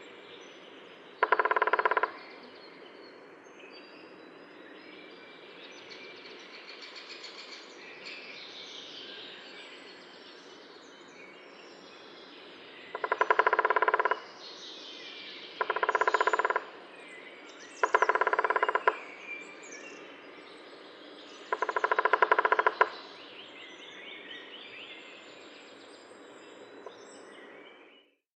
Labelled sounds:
Middle Spotted Woodpecker (Dendrocoptes medius)
- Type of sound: drum
- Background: Grote Lijster)
- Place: Waharday, Luxembourg, Belgium
- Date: 2007-03-16 09:10